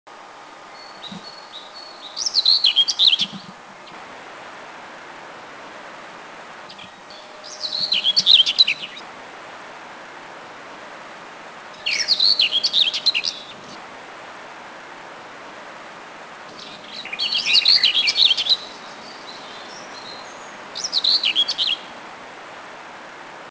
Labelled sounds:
Common Whitethroat (Sylvia communis)
- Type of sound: song
- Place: Viersel, Antwerp, Flanders, Belgium
- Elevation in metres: 10
- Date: 2010-05-15 08:00